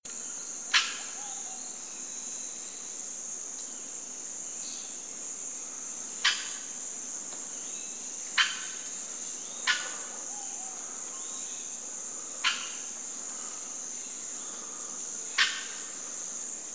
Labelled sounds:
Crested Oropendola (Psarocolius decumanus)
- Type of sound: call, song
- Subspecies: decumanus
- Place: Hamburgo, Riberalta, Beni, Bolivia
- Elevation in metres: 130
- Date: 2018-07-22 16:00